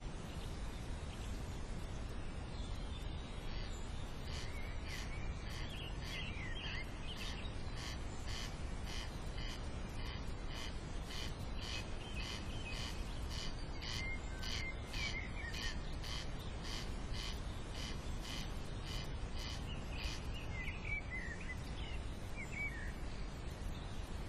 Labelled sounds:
Corn Crake (Crex crex)
- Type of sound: song
- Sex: male
- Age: adult
- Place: Prášily, Klatovy, Plzeňský kraj, Czech Republic
- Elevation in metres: 900
- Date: 2020-06-17 05:00